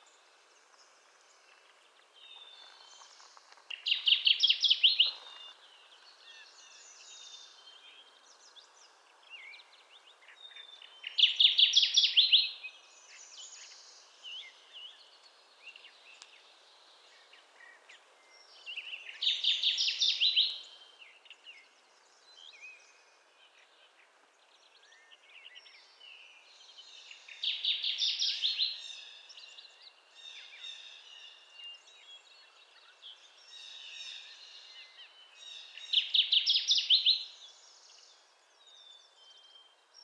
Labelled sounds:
Kirtland's Warbler (Setophaga kirtlandii)
- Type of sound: song